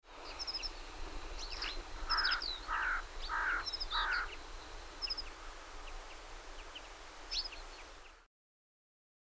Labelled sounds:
Dunnock (Prunella modularis)
- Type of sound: flight call
- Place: Gmina Dzierzgowo (near Brzozowo-Czary), mławski, mazowieckie, Poland
- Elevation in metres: 140
- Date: 2018-10-08 10:00